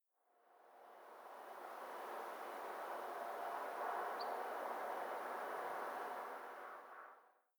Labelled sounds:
Ortolan Bunting (Emberiza hortulana)
- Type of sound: nocturnal flight call
- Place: Poznań, Poznań, wielkopolskie, Poland
- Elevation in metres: 90
- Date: 2019-08-15 23:20
- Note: Plik call recorded by night. High Pass Filter (24dB/500Hz)